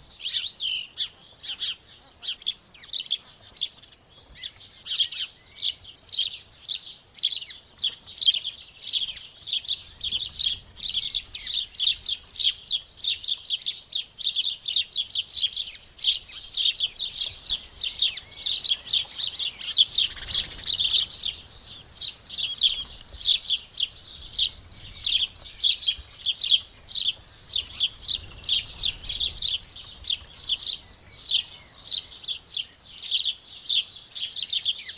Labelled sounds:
House Sparrow (Passer domesticus)